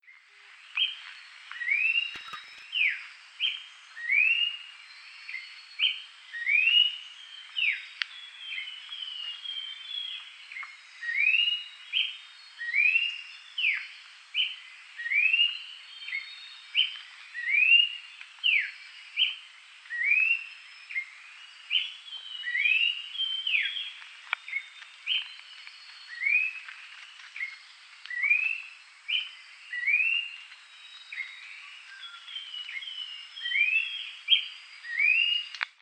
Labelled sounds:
Horsfield's Babbler (Malacocincla sepiaria)
- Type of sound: song
- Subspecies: sepiaria
- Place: Cibodas, Jawa Barat, Indonesia
- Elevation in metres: 1600
- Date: 2016-05-17 05:30